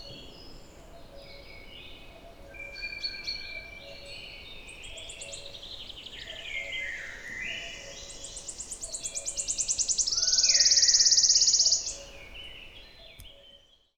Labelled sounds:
Wood Warbler (Phylloscopus sibilatrix)
- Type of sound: song